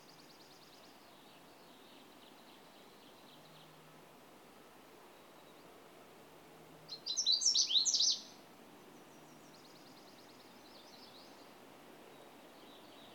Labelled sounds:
Canada Warbler (Cardellina canadensis)